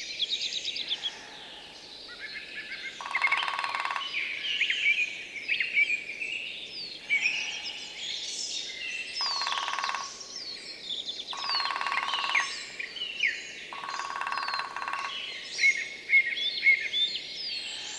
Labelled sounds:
Lesser Spotted Woodpecker (Dryobates minor)
- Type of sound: drumming